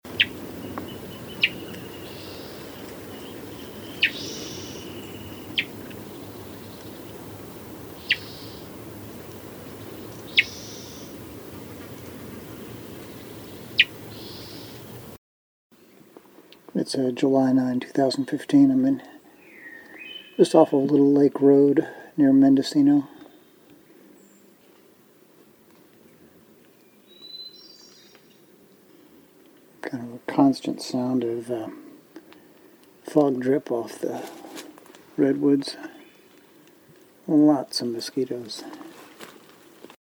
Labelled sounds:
Hermit Thrush (Catharus guttatus)
- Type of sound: call
- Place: Mix Canyon Road, Solano County, California, United States
- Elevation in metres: 280
- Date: 2016-03-24 07:50
- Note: 'chup' call of Hermit Thrush, the most commonly heard call from our wintering birds